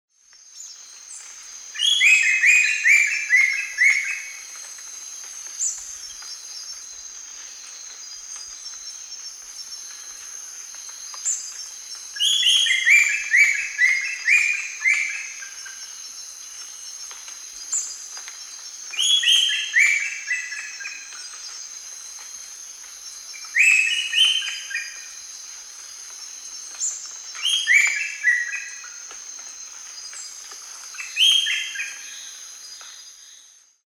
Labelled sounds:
Rufous Piha (Lipaugus unirufus)
- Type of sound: disturbance notes
- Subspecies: castaneotinctus
- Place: Esmeraldas: Playa de Oro, village and vicinity, Río Santiago, Ecuador
- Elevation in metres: 300